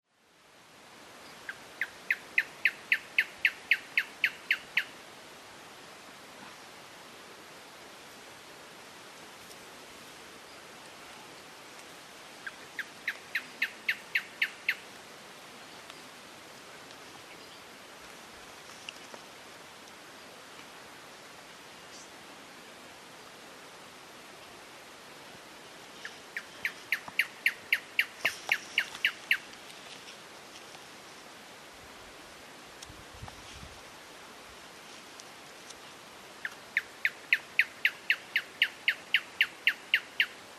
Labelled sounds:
Elegant Crescentchest (Melanopareia elegans)
- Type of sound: song
- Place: Reserva Natural La Ceiba (Zapotillo - Loja) Cabeza de Toro, Ecuador
- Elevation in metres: 460
- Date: 2015-07-17 07:00